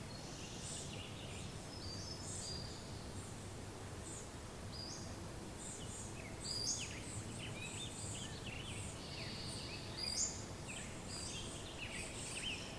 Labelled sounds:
Black-headed Grosbeak (Pheucticus melanocephalus)